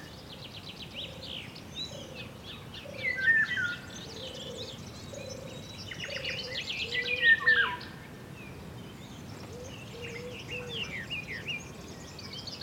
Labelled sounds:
Eurasian Golden Oriole (Oriolus oriolus)
- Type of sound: song